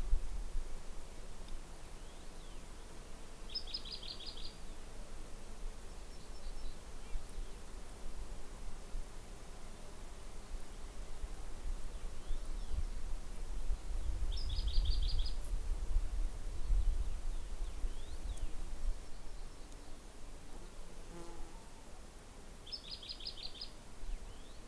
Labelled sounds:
Dusky Warbler (Phylloscopus fuscatus)
- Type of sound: song